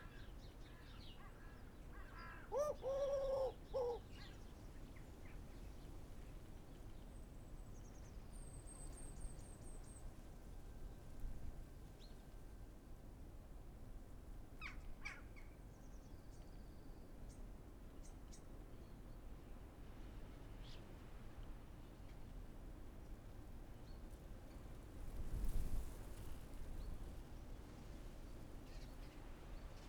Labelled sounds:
Eurasian Collared Dove (Streptopelia decaocto)